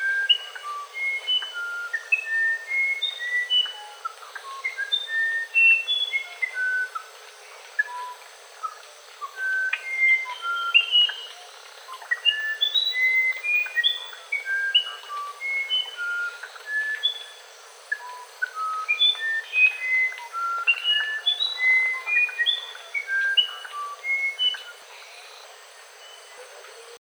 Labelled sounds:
Musician Wren (Cyphorhinus arada)
- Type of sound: song